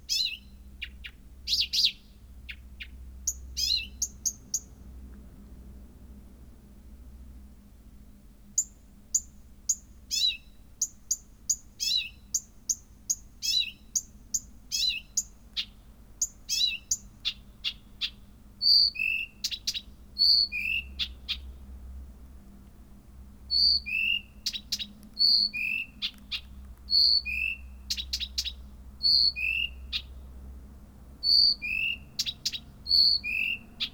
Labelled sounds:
Blyth's Reed Warbler (Acrocephalus dumetorum)